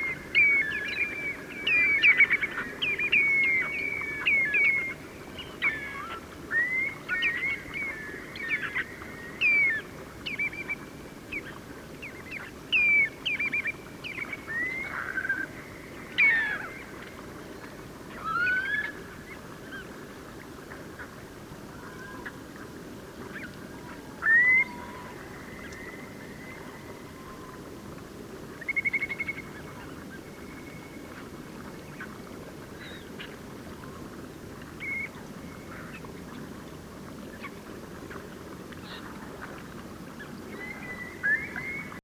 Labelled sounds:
Eurasian Curlew (Numenius arquata)
- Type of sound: call